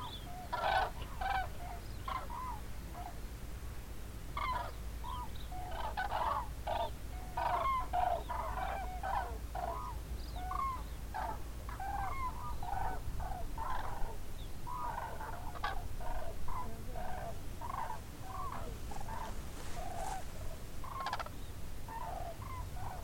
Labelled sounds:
Common Crane (Grus grus)